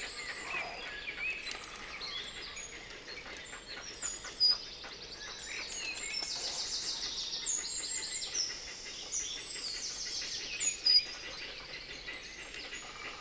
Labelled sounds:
Grey Heron (Ardea cinerea)